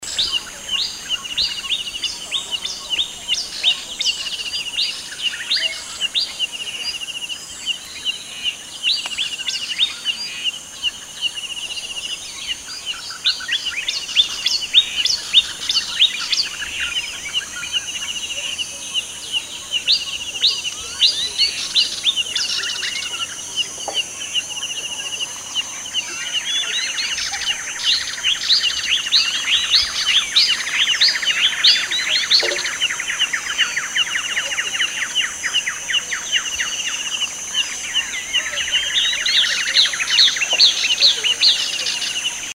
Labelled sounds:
Red-faced Cisticola (Cisticola erythrops)
- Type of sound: call, song
- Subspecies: erythrops
- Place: Cameroon Mankon Sacred Forest, Mankon, Cameroon
- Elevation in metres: 1300
- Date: 2012-04-03